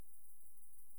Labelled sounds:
Speckled Bush-cricket (Leptophyes punctatissima)
- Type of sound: calling song
- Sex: male
- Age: adult
- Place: Vaals, Vijlen, Groenenweg, Netherlands
- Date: 2017-09-01 22:00